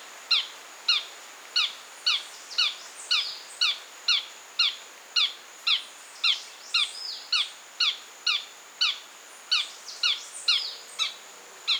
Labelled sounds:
Saffron-crested Tyrant-Manakin (Neopelma chrysocephalum)
- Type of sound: call